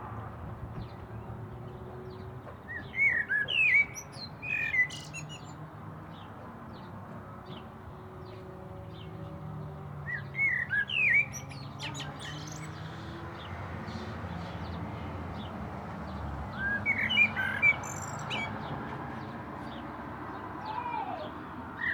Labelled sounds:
Common Blackbird (Turdus merula)
- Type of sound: song